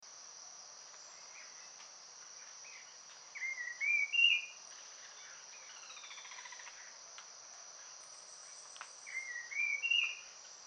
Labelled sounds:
Sulawesi Babbler (Pellorneum celebense)
- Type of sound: song
- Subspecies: celebense
- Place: Toraut, Sulawesi, Indonesia
- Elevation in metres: 240
- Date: 2017-08-10 17:54